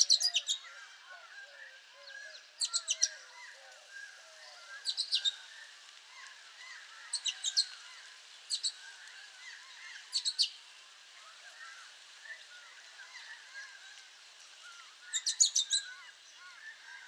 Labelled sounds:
House Finch (Haemorhous mexicanus)
- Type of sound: call